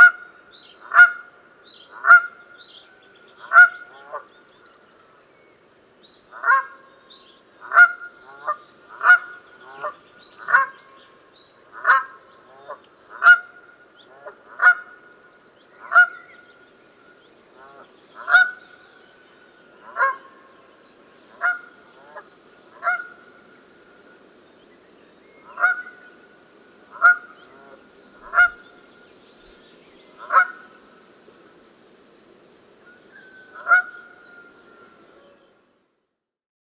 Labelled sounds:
Canada Goose (Branta canadensis)